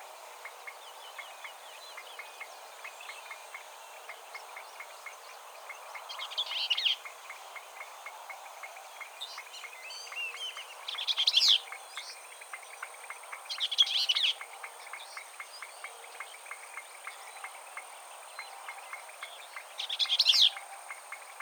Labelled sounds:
Bell's Vireo (Vireo bellii)
- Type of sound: song